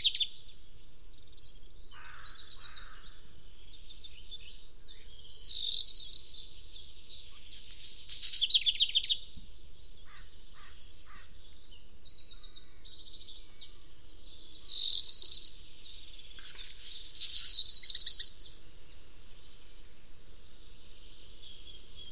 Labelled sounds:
Black Redstart (Phoenicurus ochruros)
- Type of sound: song